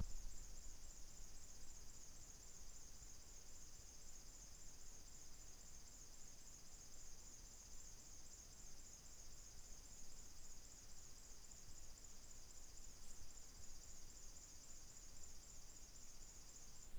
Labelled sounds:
River Warbler (Locustella fluviatilis)
- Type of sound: song
- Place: Skara Municipality, Västra Götaland County, Sweden
- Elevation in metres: 120
- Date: 2023-06-06 22:17